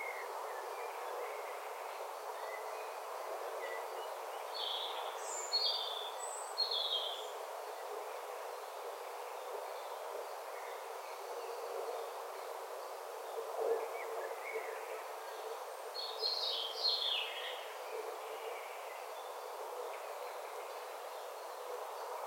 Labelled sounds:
European Robin (Erithacus rubecula)
- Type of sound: song